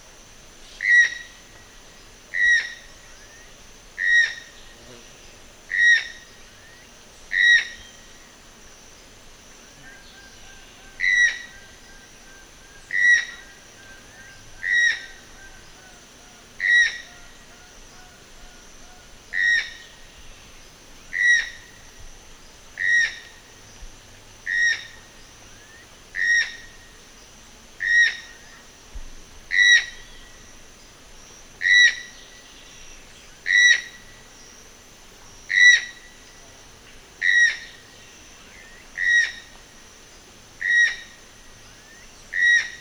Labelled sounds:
Channel-billed Toucan (Ramphastos vitellinus)
- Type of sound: song